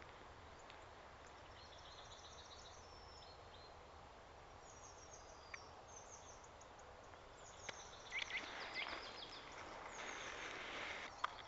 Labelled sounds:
Marsh Tit (Poecile palustris)
- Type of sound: song